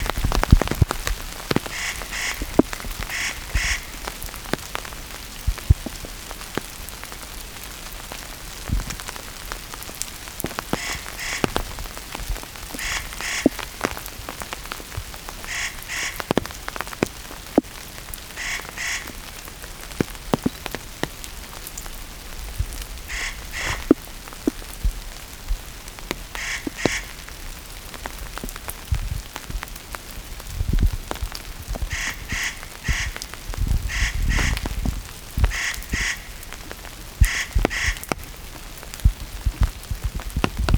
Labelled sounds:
Spotted Nutcracker (Nucifraga caryocatactes)
- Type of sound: call
- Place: 塔塔加大鐵杉, Taiwan
- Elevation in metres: 2700
- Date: 2023-08-11 17:29